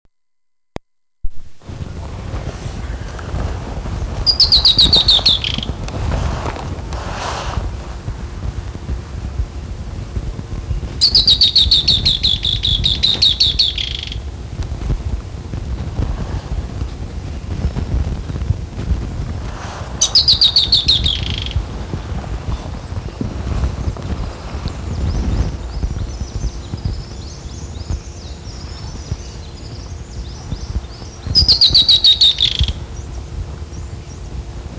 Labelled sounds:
Russet-mantled Softtail (Thripophaga berlepschi)
- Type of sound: song
- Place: Abra Barro Negro, Amazonas, Peru
- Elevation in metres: 2855
- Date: 2008-07-12 07:00